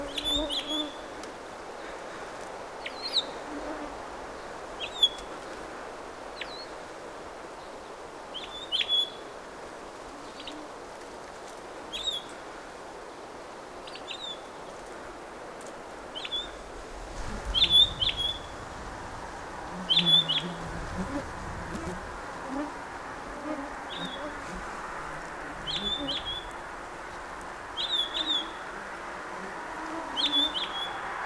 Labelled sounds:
Pine Grosbeak (Pinicola enucleator)
- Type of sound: call
- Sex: male
- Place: Utsjoki, Pohjois-Lappi, Lapland, Finland
- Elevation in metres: 110
- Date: 2015-07-09 11:30
- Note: cut in 17 sec